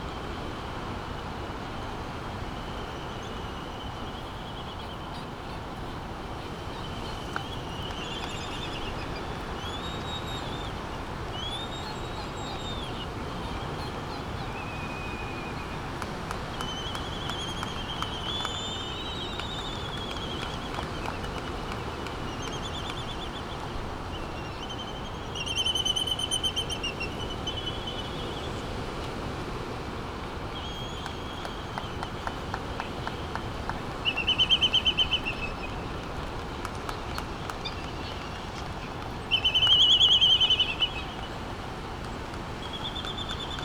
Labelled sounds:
Laysan Albatross (Phoebastria immutabilis)
- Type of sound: display